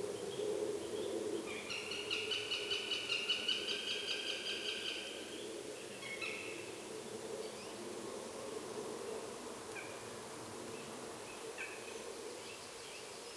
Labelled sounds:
Northern Goshawk (Accipiter gentilis)
- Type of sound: song